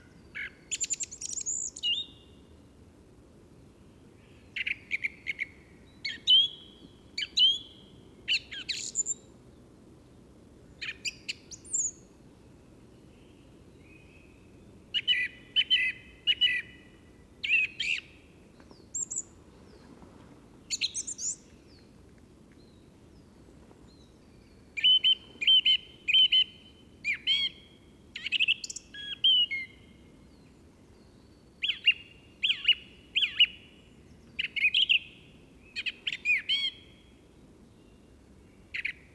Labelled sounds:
Song Thrush (Turdus philomelos)
- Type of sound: song